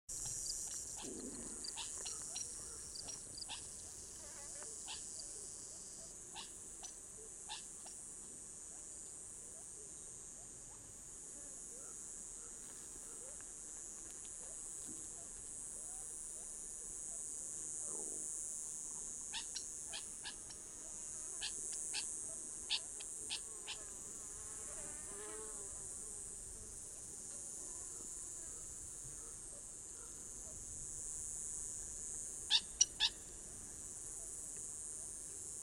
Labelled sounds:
Gambel's Quail (Callipepla gambelii)
- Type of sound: call
- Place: Globe, Gila County, Arizona, United States
- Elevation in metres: 1200
- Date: 2019-07-22 05:00
- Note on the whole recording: Wildtronics Parabolic Microphone model WTPMMSA and Sony model PCM-M10 used to record